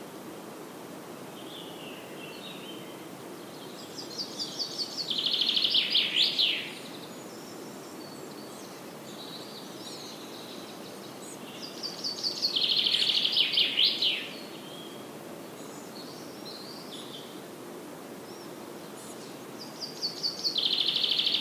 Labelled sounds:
Common Chaffinch (Fringilla coelebs)
- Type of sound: song